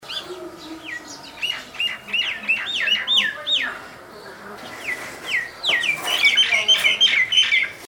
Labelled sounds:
Common Myna (Acridotheres tristis)
- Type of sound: song
- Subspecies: tristis
- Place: liliya amreli gujarat india, India